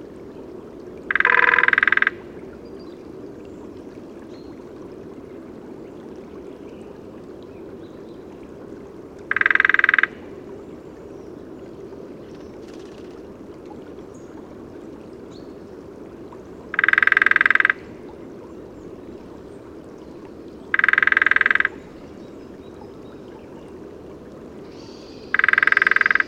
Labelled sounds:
Lesser Spotted Woodpecker (Dryobates minor)
- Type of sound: drumming